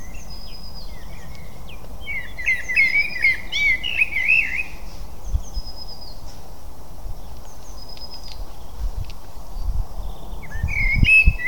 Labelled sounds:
Common Blackbird (Turdus merula)
- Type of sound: song